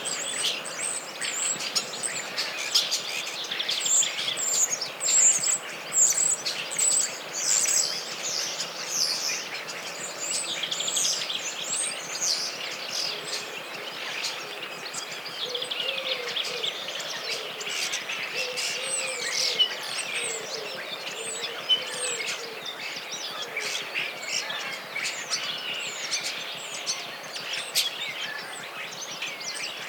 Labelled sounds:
Common Starling (Sturnus vulgaris)
- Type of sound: song